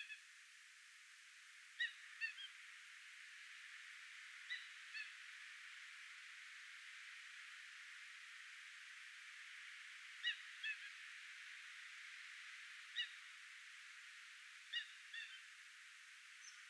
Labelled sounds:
Eurasian Coot (Fulica atra)